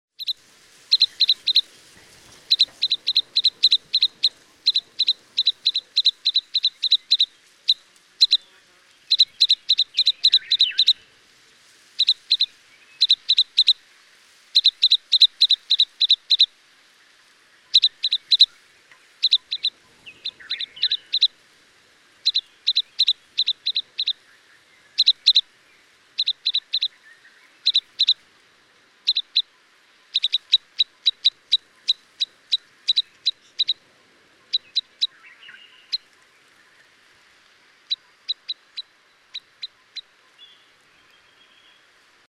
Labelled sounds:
Stout Cisticola (Cisticola robustus)
- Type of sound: call
- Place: Nyachisala Forest, Kakoma, Mwinilunga, Northwestern Province, Zambia
- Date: 2019-09-18 11:30
- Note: Call perched and in flight